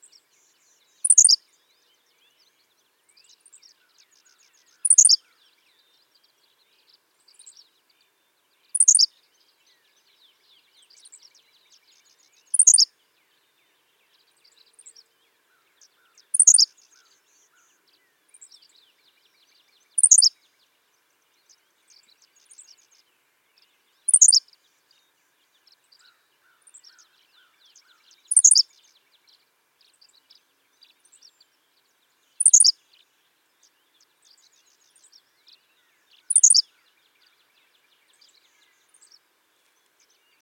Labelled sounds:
Henslow's Sparrow (Centronyx henslowii)
- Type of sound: song